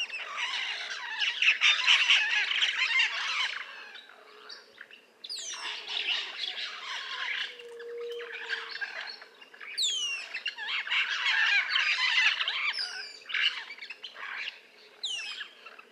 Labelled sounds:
White-fronted Amazon (Amazona albifrons)
- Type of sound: call